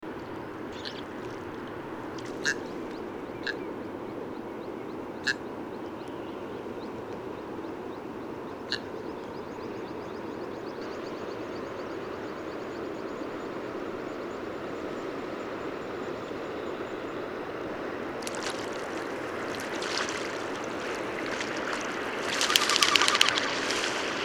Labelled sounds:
Barrow's Goldeneye (Bucephala islandica)
- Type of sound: alarmcall and wingbeats
- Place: Laxån, Mývatn, Iceland
- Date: 2011-05-30 07:20
- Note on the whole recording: Two males